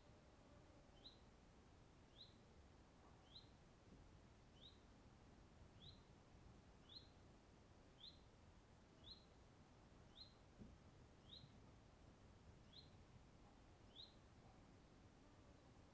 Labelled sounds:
Common Chiffchaff (Phylloscopus collybita)